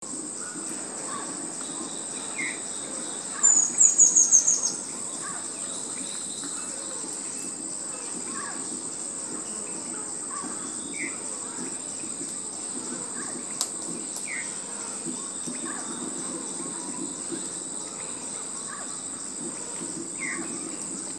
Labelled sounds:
Veery (Catharus fuscescens)
- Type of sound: call
- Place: Yard, Boca del Drago, Isla Colon, Bocas del Toro, Panama
- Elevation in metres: 10
- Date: 2019-10-05 13:30
- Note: Originally uploaded as mystery bird. We get lots of migration through our yard; see a lot of Swainson's thrushes, some Veery's and Grey-cheeked. Thought this was Swainson's since we had been seeing so many. Listening to Veery 'call' recordings confirms this recording as Veery: XC315310